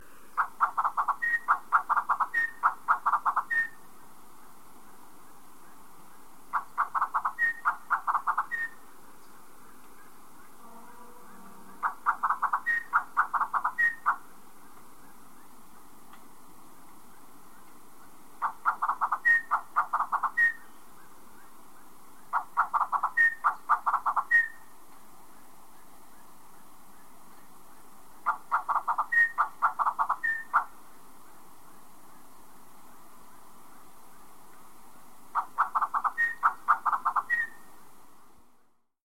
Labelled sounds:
Song Wren (Cyphorhinus phaeocephalus)
- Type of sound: song
- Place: Bosque Protector Palo Seco, Panama
- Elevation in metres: 700
- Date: 2009-03-26